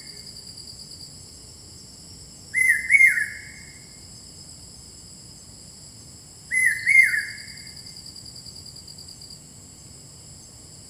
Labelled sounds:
Common Hawk-Cuckoo (Hierococcyx varius)
- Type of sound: call